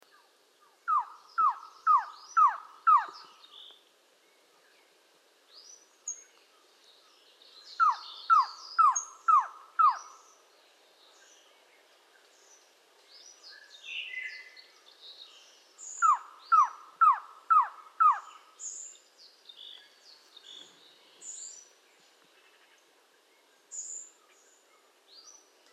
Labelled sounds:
Mountain Trogon (Trogon mexicanus)
- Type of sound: song
- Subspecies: clarus
- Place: Reserva de la Chara Pinta (Tufted Jay Preserve), Sinaloa, Mexico
- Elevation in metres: 2100
- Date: 2019-04-21 06:37
- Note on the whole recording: interval shortened at 2:37; from 15 m up in an oak; another in the background